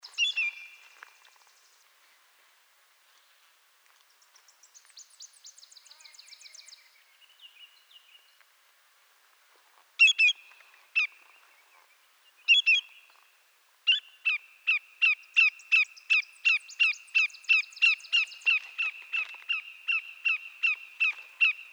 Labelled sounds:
Greater Yellowlegs (Tringa melanoleuca)
- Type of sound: call
- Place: Luyben Mainline Access Road, Liard Highway, British Columbia, Canada
- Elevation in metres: 500
- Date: 2014-06-15 15:13
- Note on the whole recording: calling from the top of a spruce tree; some intervals shortened